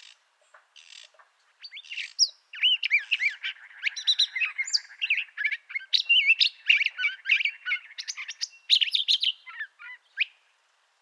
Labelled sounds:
Curve-billed Thrasher (Toxostoma curvirostre)
- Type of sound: song